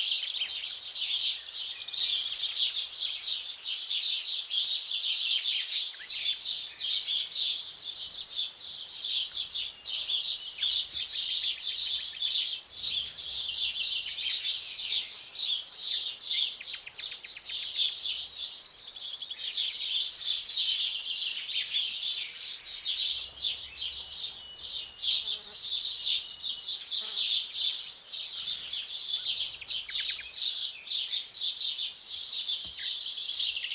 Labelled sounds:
House Sparrow (Passer domesticus)